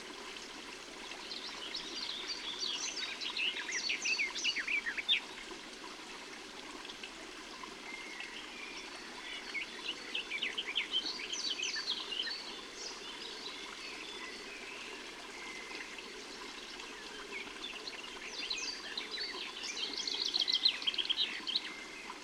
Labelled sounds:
Garden Warbler (Sylvia borin)
- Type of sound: song